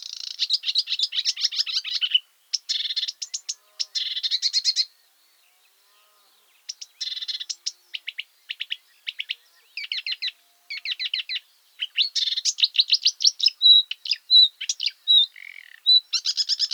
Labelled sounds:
Marsh Warbler (Acrocephalus palustris)
- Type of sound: song